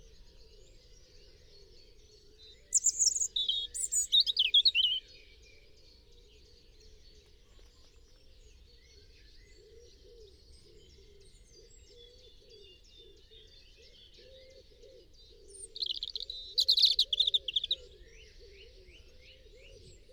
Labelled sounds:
European Robin (Erithacus rubecula)
- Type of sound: song
- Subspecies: melophilus
- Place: Ryedale District (near Helperthorpe), North Yorkshire, England, United Kingdom
- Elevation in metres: 80
- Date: 2024-03-31 06:45